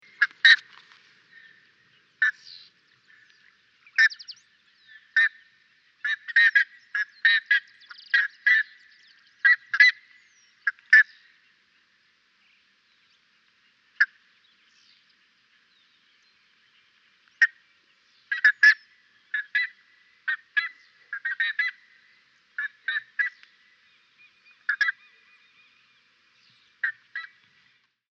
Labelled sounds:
Buff-necked Ibis (Theristicus caudatus)
- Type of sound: call
- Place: Lake south of Santa Laura pass, Salta, Argentina
- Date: 2013-10-15 16:00